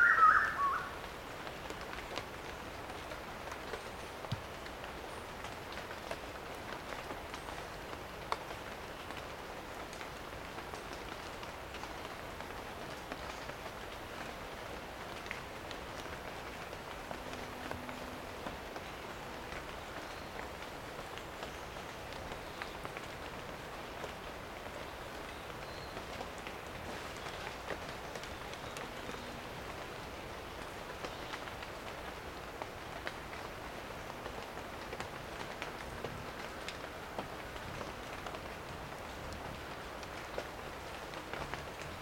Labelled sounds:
Chestnut Wood Quail (Odontophorus hyperythrus)
- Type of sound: song